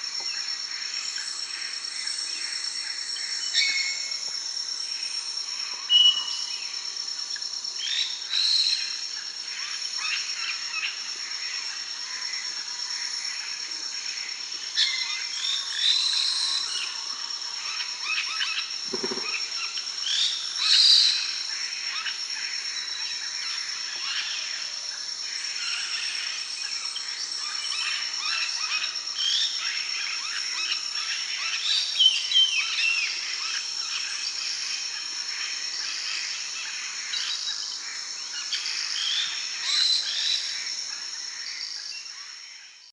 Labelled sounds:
White-bellied Parrot (Pionites leucogaster)
- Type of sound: call